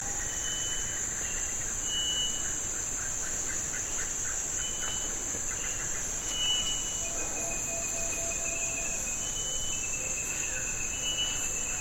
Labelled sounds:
Blackcap Illadopsis (Illadopsis cleaveri)
- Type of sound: song
- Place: Asemkrom, Aowin/Suaman, Western, Ghana
- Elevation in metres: 100
- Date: 2016-11-14 08:00